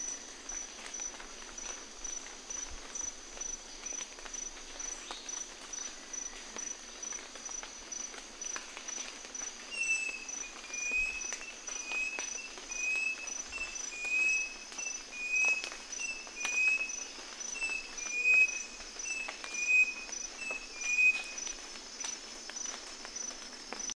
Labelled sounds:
Cinereous Mourner (Laniocera hypopyrra)
- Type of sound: song